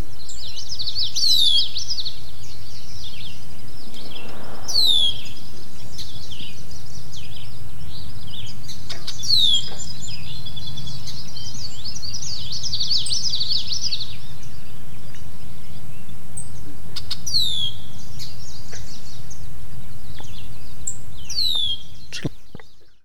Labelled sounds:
Red-winged Blackbird (Agelaius phoeniceus)